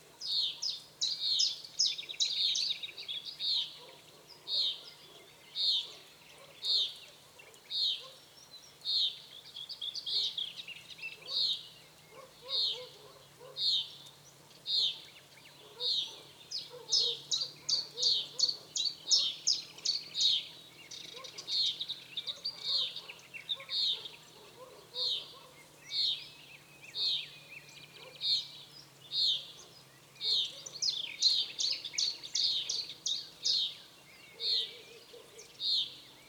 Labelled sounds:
Common Chiffchaff (Phylloscopus collybita)
- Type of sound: song